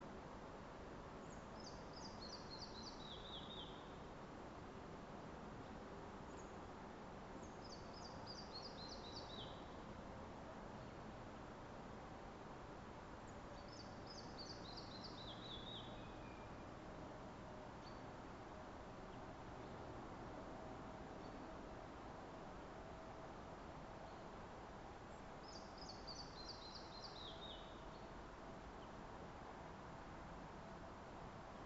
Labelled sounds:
Red-breasted Flycatcher (Ficedula parva)
- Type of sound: call, song
- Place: Zvenigovsky District, Mari El Republic, Russian Federation
- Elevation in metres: 60
- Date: 2013-08-24 08:00